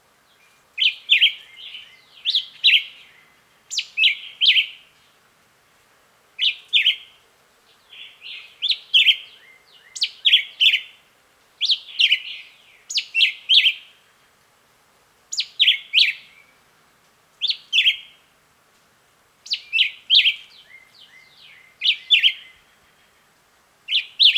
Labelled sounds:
Black-whiskered Vireo (Vireo altiloquus)
- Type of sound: song